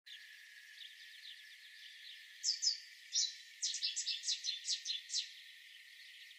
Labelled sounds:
Cetti's Warbler (Cettia cetti)
- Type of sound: song
- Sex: male
- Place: parque del alamillo, sevilla, andalucía, Spain
- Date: 2015-03-14